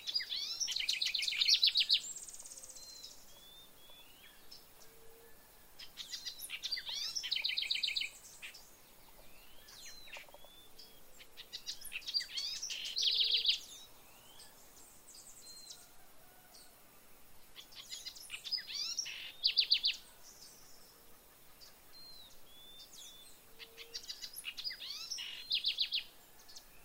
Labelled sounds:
House Wren (Troglodytes aedon)
- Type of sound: song